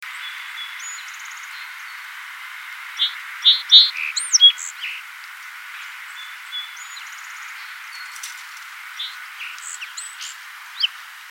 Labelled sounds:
Song Sparrow (Melospiza melodia)
- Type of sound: song
- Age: adult
- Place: Willamette Bluff, North Portland, Multnomah County, Oregon, United States
- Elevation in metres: 50
- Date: 2019-03-04 11:37